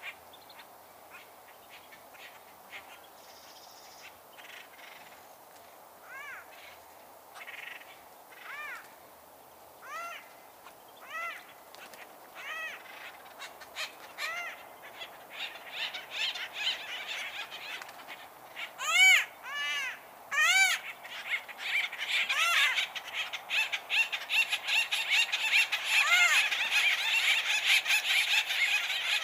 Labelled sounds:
Acorn Woodpecker (Melanerpes formicivorus)